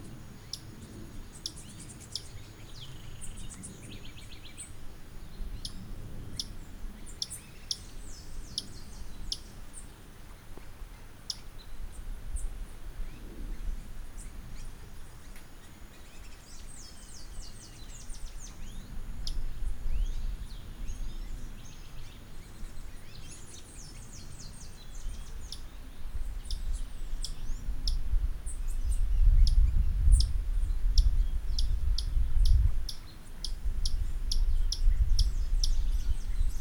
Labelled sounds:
Common Tody-Flycatcher (Todirostrum cinereum)
- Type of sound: song
- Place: San Francisco Nature Reserve, Torti, Panama
- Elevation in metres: 320
- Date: 2017-05-13 11:47